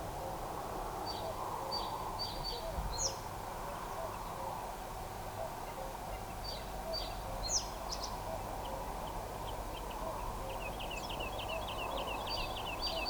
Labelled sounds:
Common Reed Bunting (Emberiza schoeniclus)
- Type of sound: song